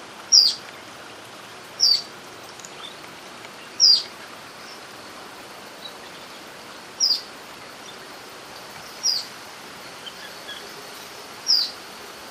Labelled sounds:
Grey-bellied Spinetail (Synallaxis cinerascens)
- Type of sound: alarm call
- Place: Sede Ornithos, Morretes, Paraná, Brazil
- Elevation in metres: 20
- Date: 2019-04-17 14:08